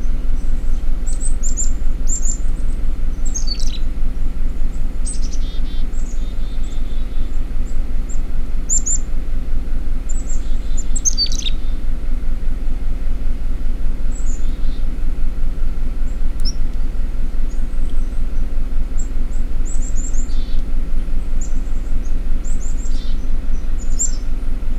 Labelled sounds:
Black-capped Chickadee (Poecile atricapillus)
- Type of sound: call